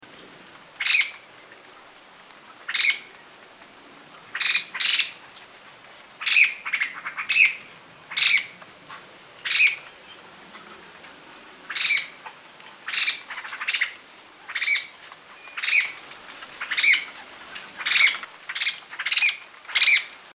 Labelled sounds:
Masked Laughingthrush (Pterorhinus perspicillatus)
- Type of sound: call
- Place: Hong Kong, North District, New Territories, China
- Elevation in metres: 5
- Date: 2013-11-09 10:47